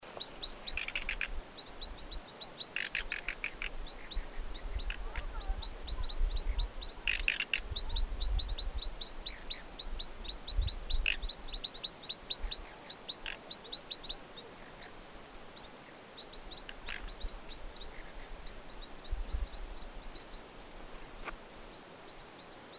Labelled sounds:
Collared Bush Robin (Tarsiger johnstoniae)
- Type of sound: alarm call
- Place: Xinyi Township, Nantou County, 高雄市, Taiwan
- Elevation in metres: 3700
- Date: 2015-06-30 05:00
- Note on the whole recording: The alarming call given mainly a male bird (and probably a female in the background) within 5m. As the Collared Bush Robin sounded the alarm, Flamecrest and Yellow-bellied Bush Warbler also approached to check things out